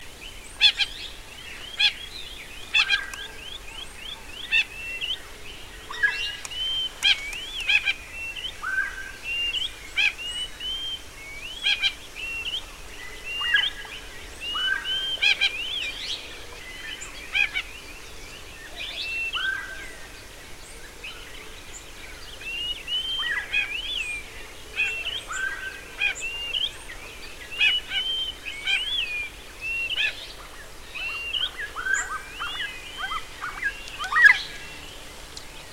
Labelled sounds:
Spotted Wren (Campylorhynchus gularis)
- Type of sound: call
- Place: Cerro de San Juan, Nayarit, Mexico
- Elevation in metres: 1000
- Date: 2002-04-06 08:00
- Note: ID certainty 100%. (Archiv. tape 147 side A track 21 seq. B)